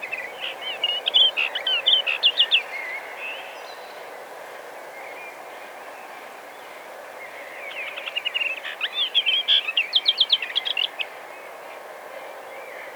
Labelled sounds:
Booted Warbler (Iduna caligata)
- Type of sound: song